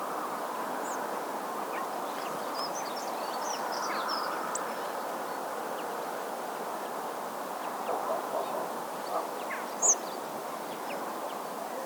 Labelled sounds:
Hawfinch (Coccothraustes coccothraustes)
- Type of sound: flight call
- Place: Zwevegem, West-Vlaanderen, Vlaanderen, Belgium
- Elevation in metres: 60
- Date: 2017-03-17 13:30